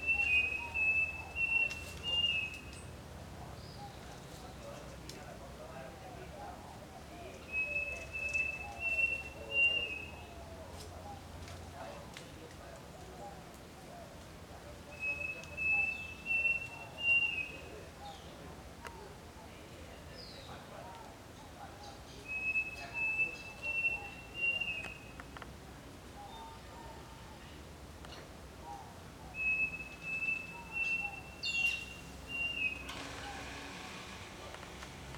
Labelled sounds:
Striped Cuckoo (Tapera naevia)
- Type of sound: song